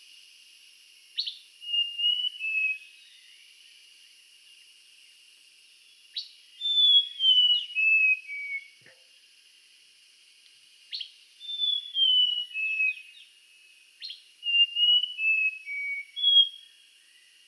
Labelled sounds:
Moustached Babbler (Malacopteron magnirostre)
- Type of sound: song